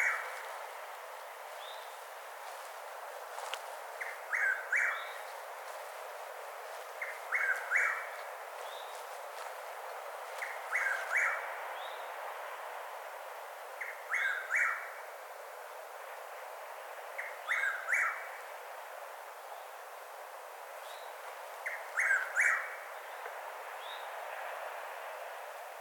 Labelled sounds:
Chuck-will's-widow (Antrostomus carolinensis)
- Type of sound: song